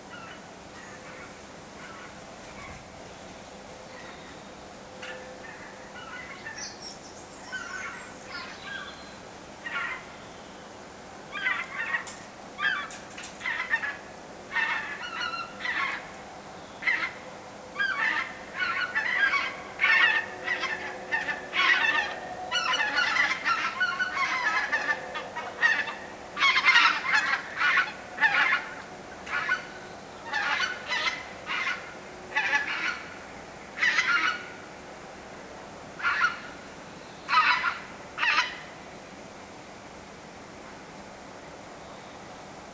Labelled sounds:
Greater White-fronted Goose (Anser albifrons)
- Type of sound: nocturnal flight call
- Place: Dunkerque, Nord, Hauts-de-France, France
- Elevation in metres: 10
- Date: 2020-11-29 03:19